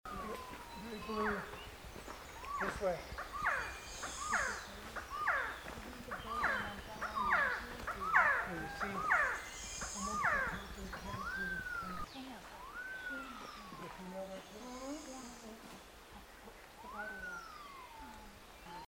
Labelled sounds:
Resplendent Quetzal (Pharomachrus mocinno)
- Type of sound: call
- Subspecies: costaricensis
- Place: Sheep Farm Area, Volcán Barú Road, Panama
- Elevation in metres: 2200
- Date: 2011-04-29